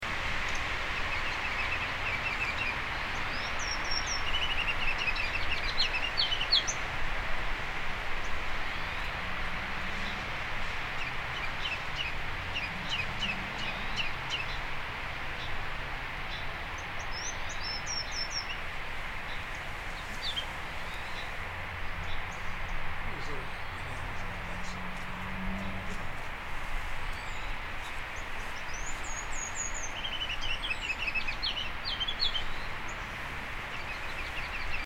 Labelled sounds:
Ruby-crowned Kinglet (Corthylio calendula)